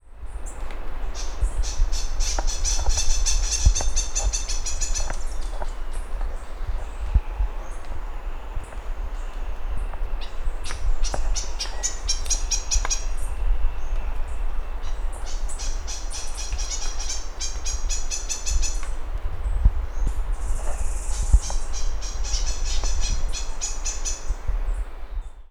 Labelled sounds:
Lineated Foliage-gleaner (Syndactyla subalaris)
- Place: Mindo (near San Carlos), Cantón San Miguel de Los Bancos, Pichincha, Ecuador
- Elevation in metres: 1500
- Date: 2022-09-12 10:00
- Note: foliage gleaner Dense vegetation - in the canopy - lots of tall trees possibly second-growth forest -